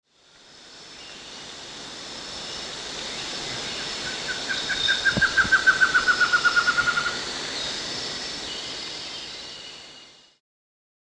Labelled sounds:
Scarlet-rumped Trogon (Harpactes duvaucelii)
- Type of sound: song
- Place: Danum Valley, Sabah, Borneo, Malaysia
- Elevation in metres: 240